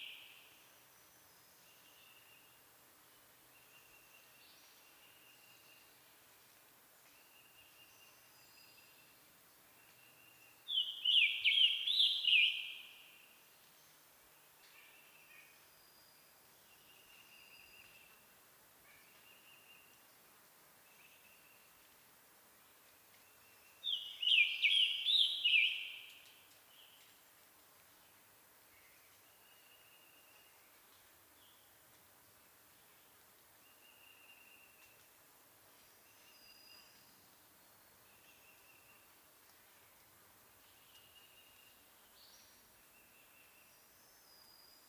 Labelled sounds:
Scarlet Tanager (Piranga olivacea)
- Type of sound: song